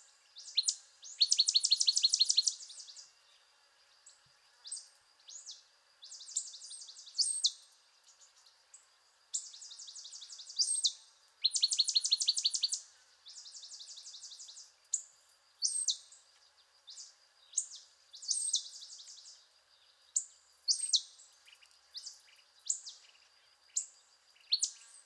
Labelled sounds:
Bridled Sparrow (Peucaea mystacalis)
- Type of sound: song